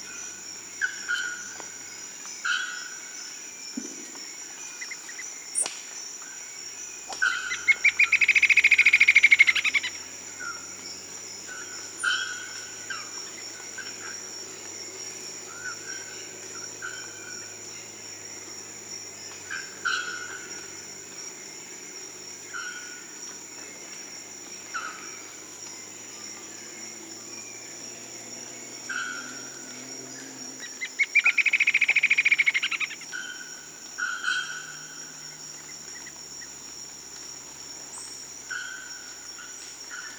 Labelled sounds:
Bahia Antwren (Herpsilochmus pileatus)